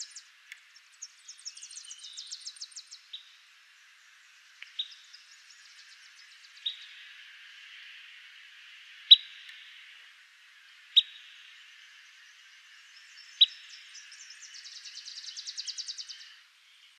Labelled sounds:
Alder Flycatcher (Empidonax alnorum)
- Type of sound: call